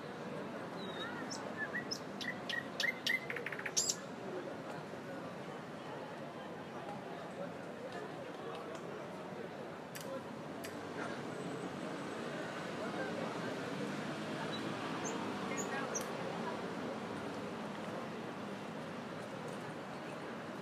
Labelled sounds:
Thrush Nightingale (Luscinia luscinia)
- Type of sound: song